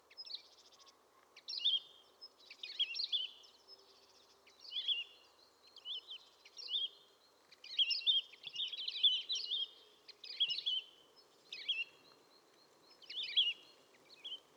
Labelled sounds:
Woodlark (Lullula arborea)
- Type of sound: alarm call, call, flight call, subsong
- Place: Moisson, Yvelines, Île-de-France, France
- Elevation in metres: 30
- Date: 2021-03-07 08:00